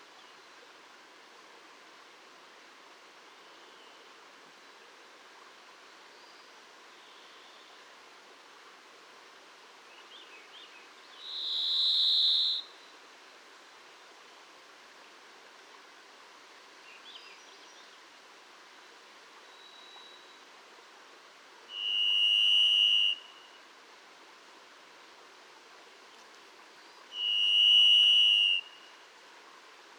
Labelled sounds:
Varied Thrush (Ixoreus naevius)
- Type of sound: song